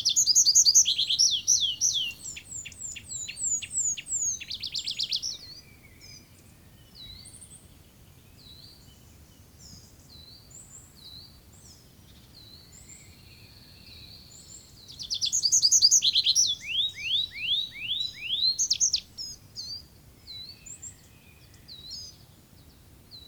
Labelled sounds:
Tree Pipit (Anthus trivialis)
- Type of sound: song